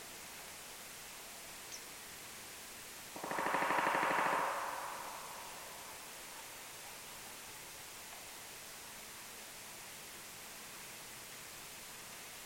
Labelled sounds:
Eurasian Three-toed Woodpecker (Picoides tridactylus)
- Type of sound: song